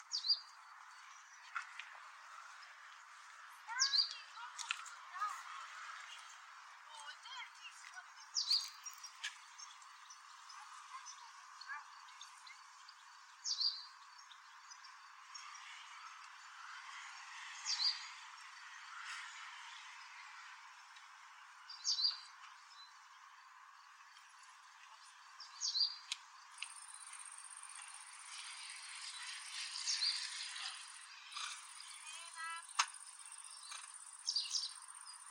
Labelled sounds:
White Wagtail (Motacilla alba)
- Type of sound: call
- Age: adult
- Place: Zaloke, Municipality of Krško, Krško, Slovenia
- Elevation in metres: 160
- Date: 2021-07-07 20:30